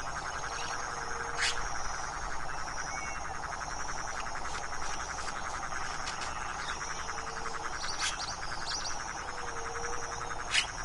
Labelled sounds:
Greater Ani (Crotophaga major)
- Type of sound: chorus